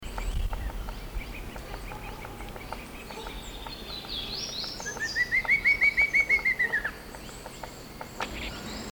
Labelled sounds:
Spot-breasted Antvireo (Dysithamnus stictothorax)
- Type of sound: song
- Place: Rio de Janeiro; Itatiaia National Park, Brazil
- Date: 1997-12-26